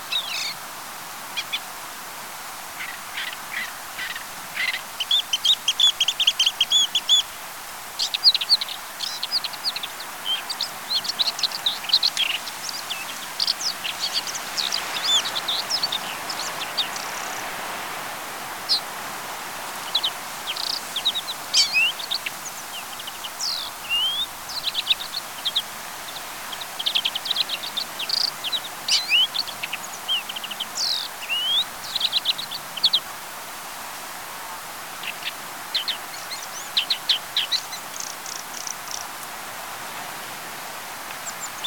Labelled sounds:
Red-backed Shrike (Lanius collurio)